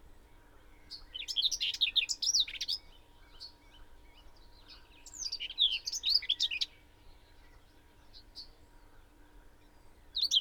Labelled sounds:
Common Whitethroat (Curruca communis)
- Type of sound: song